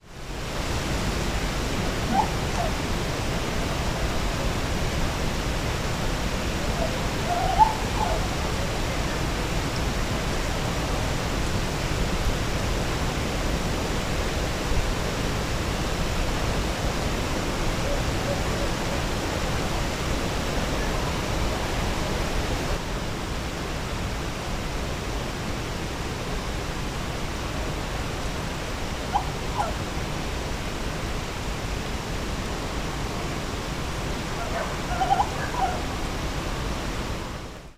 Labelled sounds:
Tawny Owl (Strix aluco)
- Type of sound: aberrant, song
- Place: Alvega e Concavada (near Concavada), Abrantes, Santarém, Portugal
- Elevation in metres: 80
- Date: 2021-02-05 21:30